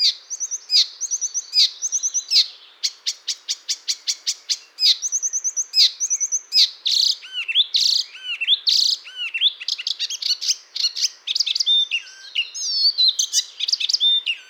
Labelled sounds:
Icterine Warbler (Hippolais icterina)
- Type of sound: song